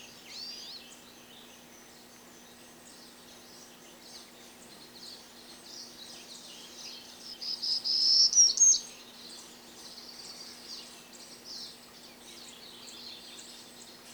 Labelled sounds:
Townsend's Warbler (Setophaga townsendi)
- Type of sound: song